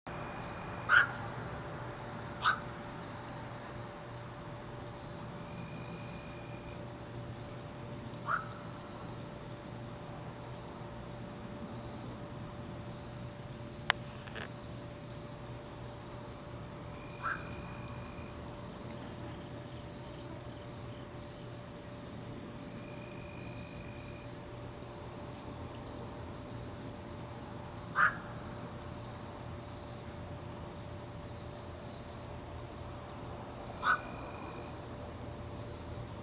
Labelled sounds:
Black-crowned Night Heron (Nycticorax nycticorax)
- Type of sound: flight call, nocturnal flight call
- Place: Cape May Bird Observatory Northwood Center, Cape May, United States
- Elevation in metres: 0
- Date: 2018-10-05 19:00
- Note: Flock lifted up from the lake and circled. Also heard was one yellow-crowned night heron and several green herons